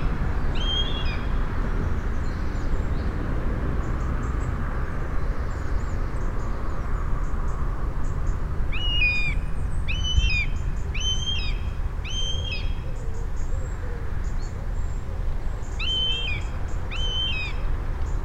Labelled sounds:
Common Buzzard (Buteo buteo)
- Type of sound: call